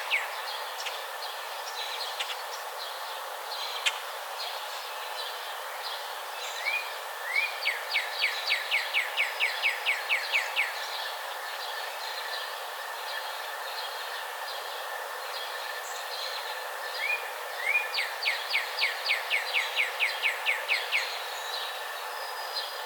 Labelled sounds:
Northern Cardinal (Cardinalis cardinalis)
- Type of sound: dawn song